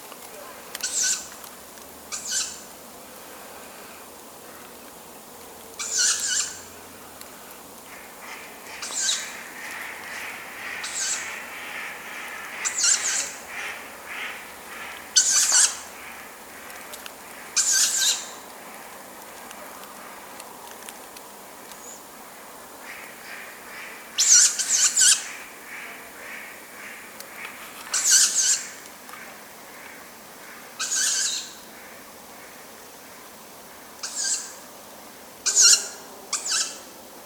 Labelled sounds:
Tawny Owl (Strix aluco)
- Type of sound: begging call
- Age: juvenile
- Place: Tsvety Microrayon (near Nizhnij Novgorod), Nizhny Novgorod Urban Okrug, Nizhegorodskaya oblast', Russian Federation
- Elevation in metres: 180
- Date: 2020-04-07 20:30